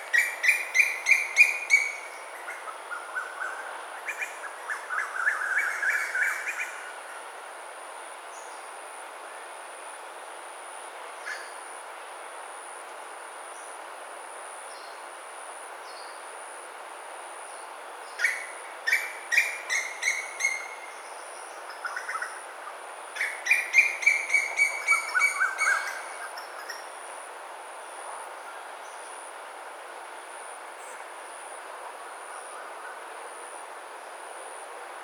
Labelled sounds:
Asian Koel (Eudynamys scolopaceus)